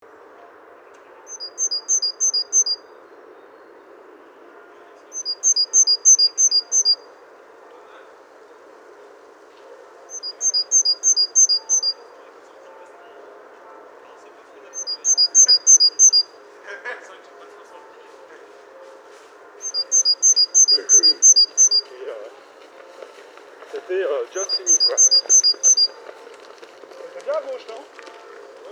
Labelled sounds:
Great Tit (Parus major)
- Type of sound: song
- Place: Paris, Paris, Île-de-France, France
- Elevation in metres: 50
- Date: 2011-01-30 11:00
- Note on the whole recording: 4em ind